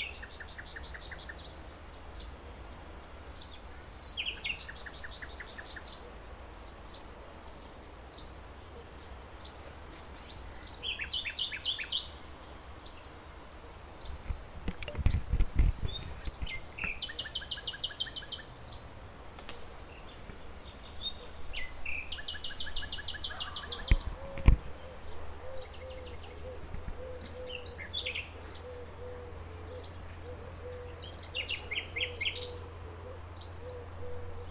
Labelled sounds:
Common Nightingale (Luscinia megarhynchos)